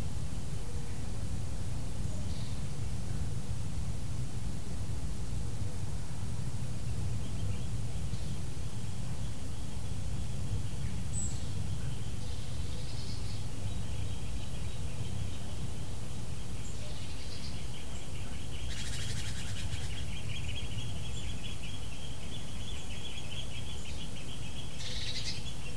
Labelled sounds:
Eurasian Oystercatcher (Haematopus ostralegus)
- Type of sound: flight call